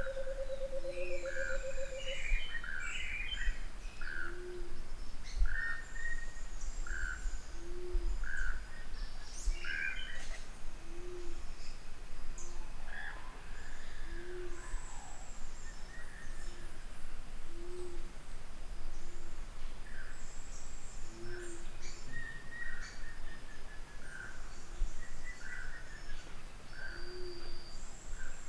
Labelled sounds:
Red-headed Barbet (Eubucco bourcierii)
- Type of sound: song
- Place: Distrito Metropolitano de Quito, Pichincha, Parroquia Nanegalito, Nueva Granada, Hacienda Los Yumbos, Ecuador
- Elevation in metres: 1600
- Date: 2023-09-23 08:04